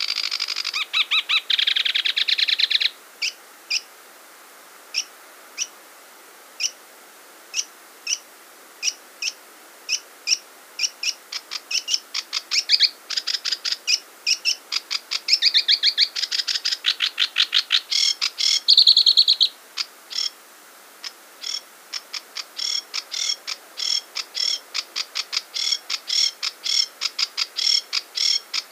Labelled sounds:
Marsh Warbler (Acrocephalus palustris)
- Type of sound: song